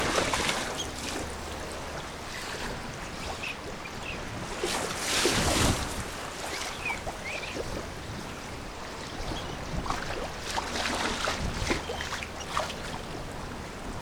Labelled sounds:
Arctic Tern (Sterna paradisaea)
- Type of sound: flight call
- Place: North Sea, offshore, Germany
- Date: 2010-08-05
- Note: AD, JUV